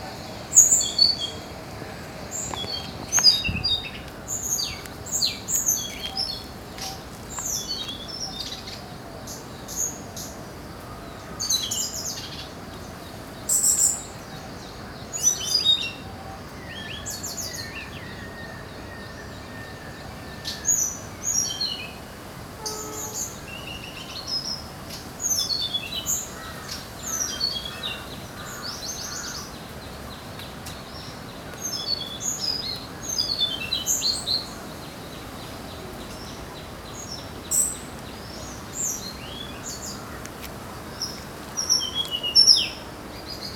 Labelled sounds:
Tickell's Blue Flycatcher (Cyornis tickelliae)